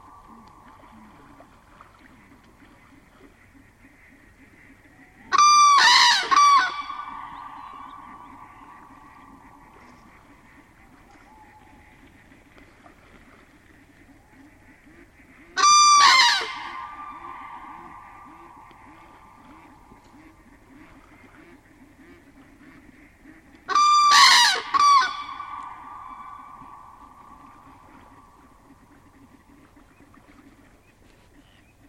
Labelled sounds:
Common Crane (Grus grus)
- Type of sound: song